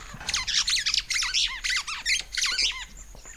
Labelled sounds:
White-browed Sparrow-Weaver (Plocepasser mahali)
- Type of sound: song
- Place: Lake Natron Tented Camp, Tanzania
- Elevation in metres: 600
- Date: 2017-02-16 07:00
- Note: Natural vocalization from 5 birds flying into nest. Same birds as XC420206